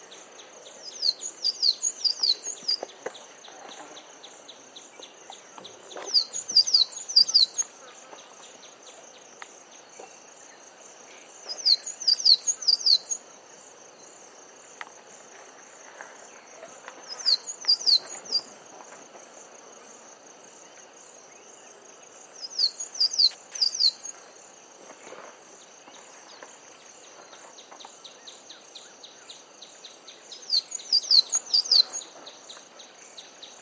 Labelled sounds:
Cabanis's Bunting (Emberiza cabanisi)
- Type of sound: song
- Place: Choma, Southern Province, Zambia
- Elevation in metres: 1200
- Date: 2016-12-14 14:30
- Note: Bird seen calling from a low tree in mid summer